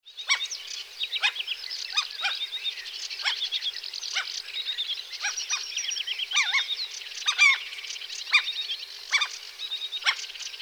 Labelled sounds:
Common Gull (Larus canus)
- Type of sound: alarm call
- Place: Hornborgasjön, Västra Götalands län, Sweden
- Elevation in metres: 120
- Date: 1966-06-11 00:00